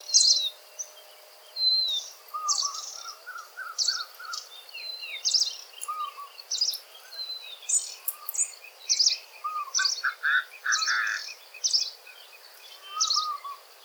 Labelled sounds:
Siberian Rubythroat (Calliope calliope)
- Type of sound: call
- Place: Bang Phra (near ตำบล บางพระ), อำเภอศรีราชา, ชลบุรี, Thailand
- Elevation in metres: 50
- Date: 2024-03-05 09:35